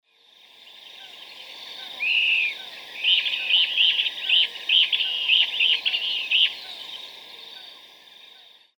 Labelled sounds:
Yellow-bellied Elaenia (Elaenia flavogaster)
- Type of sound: call
- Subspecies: semipagana
- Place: Zamora-Chinchipe: Between Zumba and El Chorro, Ecuador
- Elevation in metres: 670